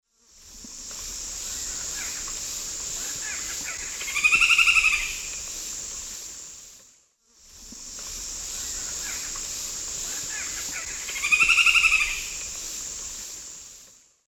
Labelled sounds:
Hook-billed Kite (Chondrohierax uncinatus)
- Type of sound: call
- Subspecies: uncinatus
- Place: Orellana: 'Yuturi Lodge', s-bank Río Napo, Ecuador
- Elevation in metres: 220